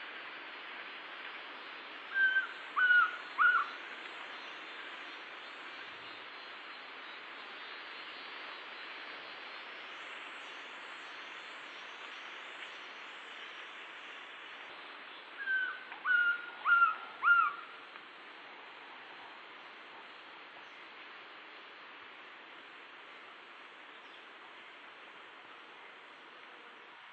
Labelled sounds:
Black-throated Trogon (Trogon rufus)
- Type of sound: song